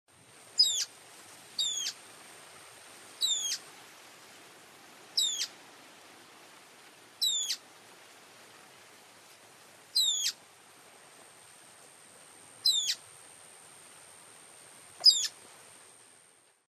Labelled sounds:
Social Flycatcher (Myiozetetes similis)
- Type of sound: song
- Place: El Rama/Montibelli, Nicaragua
- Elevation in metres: 0